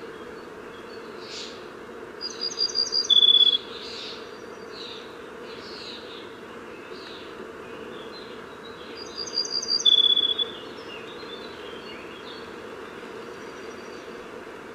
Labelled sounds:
Ortolan Bunting (Emberiza hortulana)
- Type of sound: song